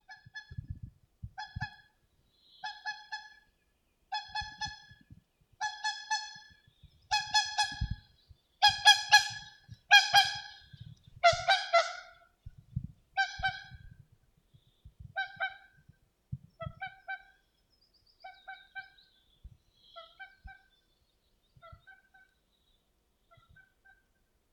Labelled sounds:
Whooper Swan (Cygnus cygnus)
- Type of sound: flight call
- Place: Pechengsky District, Murmansk Oblast, Russian Federation
- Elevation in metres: 20
- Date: 2019-06-08 07:00